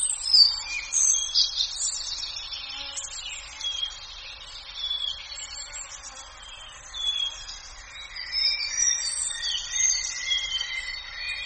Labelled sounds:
Collared Flycatcher (Ficedula albicollis)
- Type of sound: song
- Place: Žytkavicki rajon, Homieĺskaja voblasć, Belarus
- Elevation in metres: 130
- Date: 2018-05-01 08:00